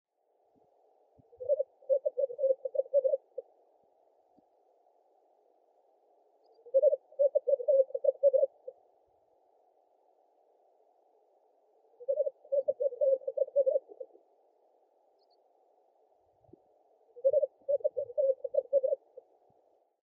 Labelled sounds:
Black Grouse (Lyrurus tetrix)
- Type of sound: autumn lek
- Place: Biebrza Marshes, Poland
- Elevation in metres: 120
- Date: 2017-10-16 09:30